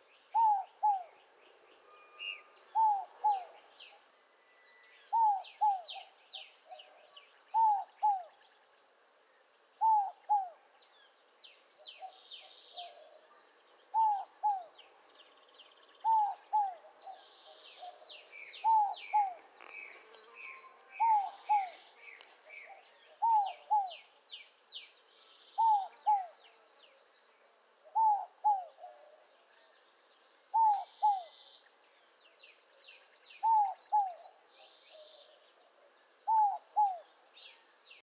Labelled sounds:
Inca Dove (Columbina inca)
- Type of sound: song